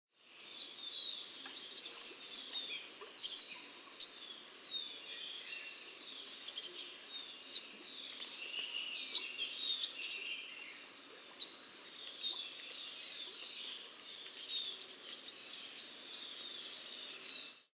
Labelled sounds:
Crimson-backed Sunbird (Leptocoma minima)
- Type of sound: call
- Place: Deshadan Mountain Resort, Munnar, Idukki County, Kerala, India
- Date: 2017-04-15 15:30